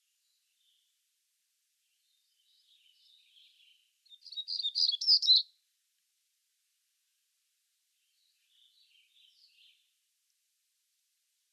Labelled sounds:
Black-throated Grey Warbler (Setophaga nigrescens)
- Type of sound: song